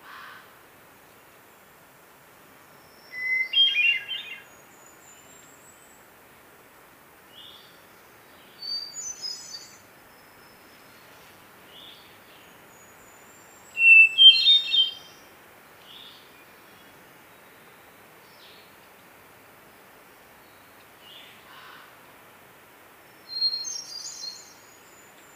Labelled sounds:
Hermit Thrush (Catharus guttatus)
- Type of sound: song